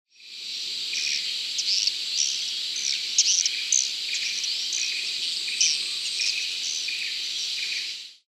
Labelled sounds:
Edible-nest Swiftlet (Aerodramus fuciphagus)
- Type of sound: call
- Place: Rainforest Discovery Center, Sepilok, Sabah, Borneo, Malaysia
- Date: 2017-02-10 17:00
- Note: ID certainty 90%. Calls in flight